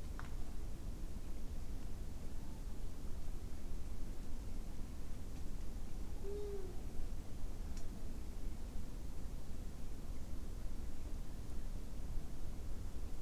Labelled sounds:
Long-eared Owl (Asio otus)